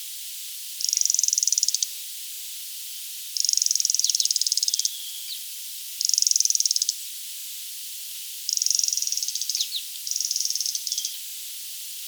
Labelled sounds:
Blue-fronted Redstart (Phoenicurus frontalis)
- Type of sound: call
- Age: adult
- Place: Bomdila, India
- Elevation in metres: 2100
- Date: 2024-02-15 15:30